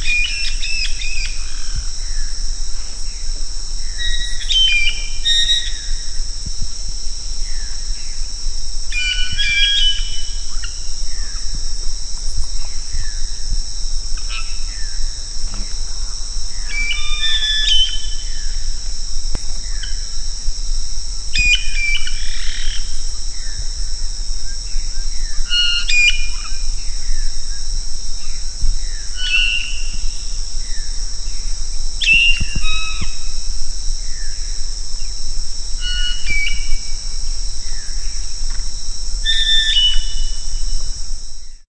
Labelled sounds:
White-bellied Parrot (Pionites leucogaster)
- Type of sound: song?